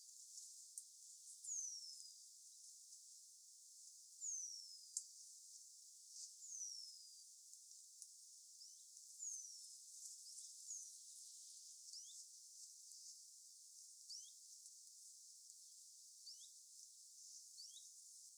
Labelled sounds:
Eurasian Penduline Tit (Remiz pendulinus)